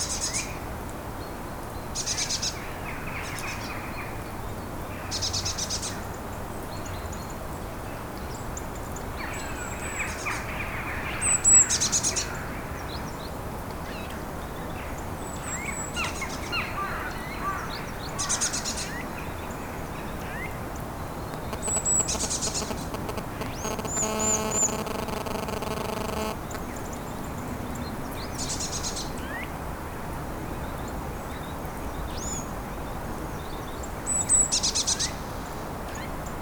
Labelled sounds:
Eurasian Blue Tit (Cyanistes caeruleus)
- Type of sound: call